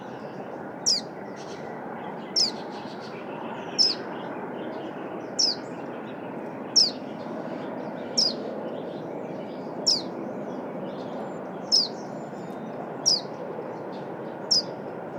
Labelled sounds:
Verdin (Auriparus flaviceps)
- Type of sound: call